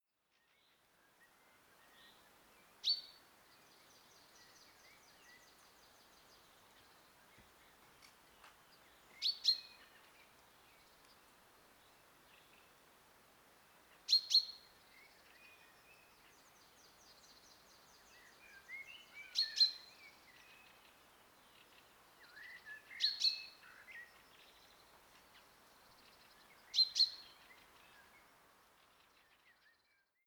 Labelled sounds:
Common Chaffinch (Fringilla coelebs)
- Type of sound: call
- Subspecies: coelebs
- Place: Rõude, Lääne-Nigula Parish, Lääne maakond, Estonia
- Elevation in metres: 10
- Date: 2019-05-06 16:00